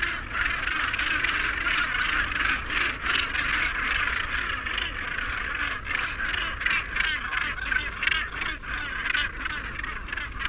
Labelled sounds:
Northern Gannet (Morus bassanus)